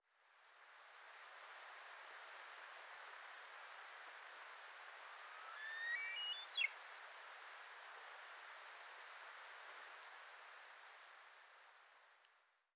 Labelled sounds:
Caucasian Snowcock (Tetraogallus caucasicus)
- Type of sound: song
- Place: Tetnudi, Samegrelo-Zemo Svaneti, Georgia
- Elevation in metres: 3100
- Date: 2021-09-27 08:00